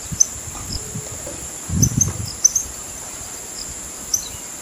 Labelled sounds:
Cattle Tyrant (Machetornis rixosa)
- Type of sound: song
- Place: Santa Rita do Novo Destino, Goiás, Chácara Jayrson, Brazil
- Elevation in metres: 500
- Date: 2018-12-26 17:52